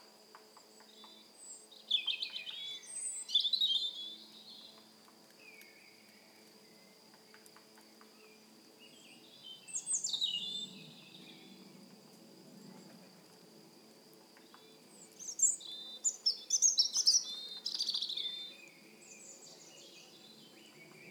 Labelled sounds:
European Robin (Erithacus rubecula)
- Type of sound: song